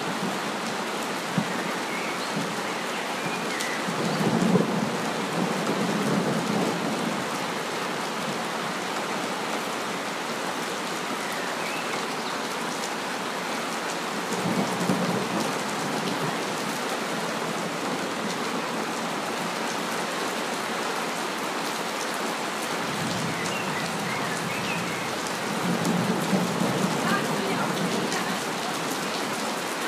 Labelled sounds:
Common Blackbird (Turdus merula)
- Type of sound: song